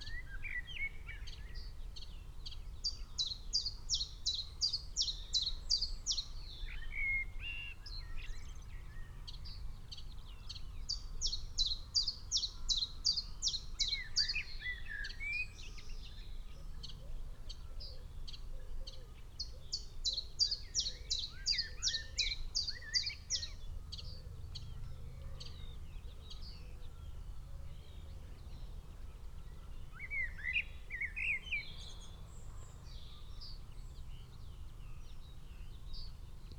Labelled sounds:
Common Chiffchaff (Phylloscopus collybita)